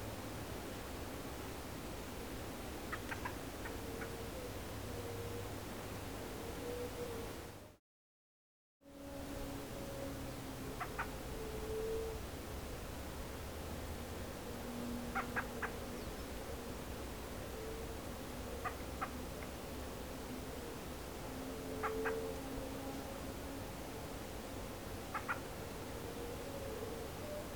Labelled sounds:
Rufous-bellied Thrush (Turdus rufiventris)
- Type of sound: call